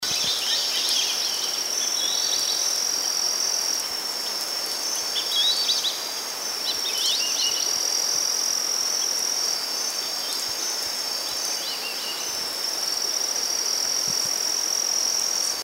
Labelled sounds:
Black-bellied Whistling Duck (Dendrocygna autumnalis)
- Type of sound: call
- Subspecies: fulgens
- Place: Gamboa, Colon province, Panama
- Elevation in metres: 100
- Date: 2009-01-25
- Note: flying in predawn light